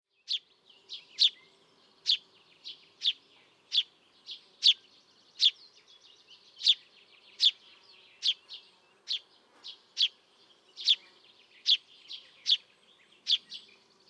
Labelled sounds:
Eurasian Tree Sparrow (Passer montanus)
- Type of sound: begging call
- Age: juvenile
- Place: Källedalen, Fröstorp, Tibro, Västergötland, Sweden
- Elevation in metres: 140
- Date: 2018-06-09 09:31